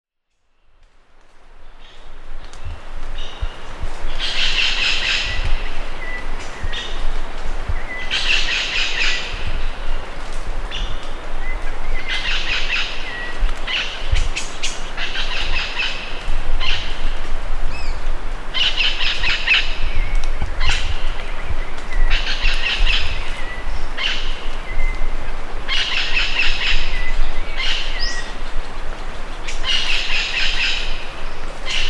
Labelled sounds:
Scaly-headed Parrot (Pionus maximiliani)
- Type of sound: flight call
- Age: adult
- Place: Pousada Salve Floresta, Tapiraí, São Paulo, Brazil
- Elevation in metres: 300
- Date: 2016-07-10 06:59